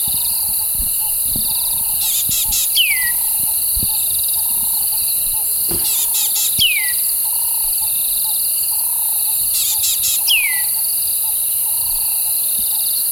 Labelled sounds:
Rattling Cisticola (Cisticola chiniana)
- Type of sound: call